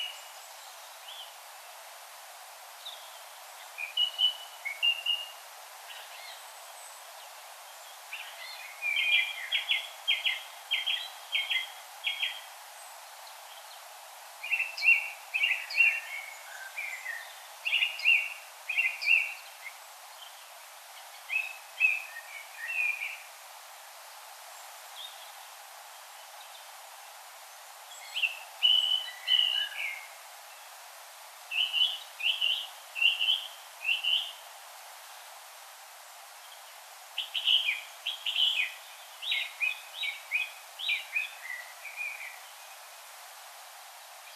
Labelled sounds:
Song Thrush (Turdus philomelos)
- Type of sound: song